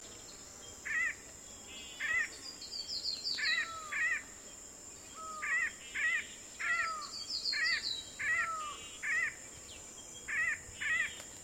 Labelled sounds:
Yellow-browed Camaroptera (Camaroptera superciliaris)
- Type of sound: song
- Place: Parc National du Banco, Ivory Coast
- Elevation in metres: 30
- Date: 2015-12-13 09:00
- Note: May be same bird as in XC295384, making the other typical sound of the species